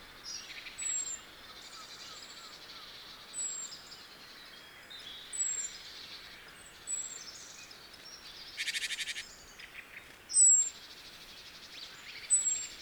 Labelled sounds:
Great Tit (Parus major)
- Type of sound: call
- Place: Abbey Cemetery, Bath, Bath and North East Somerset, England, United Kingdom
- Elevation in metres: 70
- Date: 2021-01-17 09:20
- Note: I heard a Great Tit singing in a Yew tree. As I set up my mic it changed to give this alarm call. At 0:08 it also gives a more commonly heard call. Recorded with a Sennheiser ME66 and Olympus LS-12 handheld. Edited to reduce road sounds